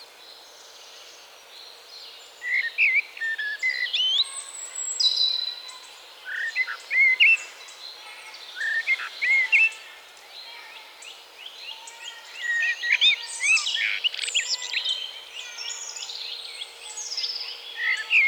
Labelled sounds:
Common Blackbird (Turdus merula)
- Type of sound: subsong